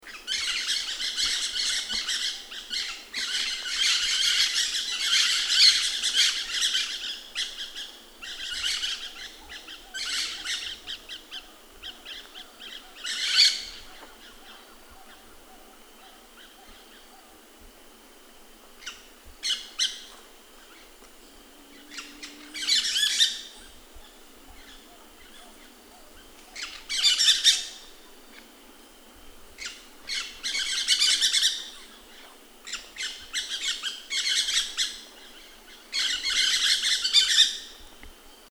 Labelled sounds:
Santarem Parakeet (Pyrrhura amazonum)
- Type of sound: song
- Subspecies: snethlageae
- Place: Salto Apiacás, Alta Floresta, MT, Brazil
- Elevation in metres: 220
- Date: 2017-09-26 16:00